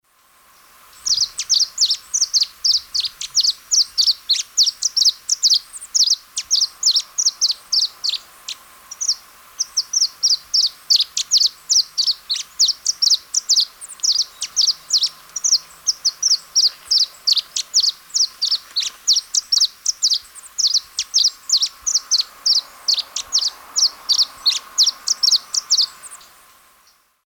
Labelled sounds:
Glossy Flowerpiercer (Diglossa lafresnayii)
- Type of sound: song
- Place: Zamora-Chinchipe: upper Loja-Zamora road, Ecuador
- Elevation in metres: 2785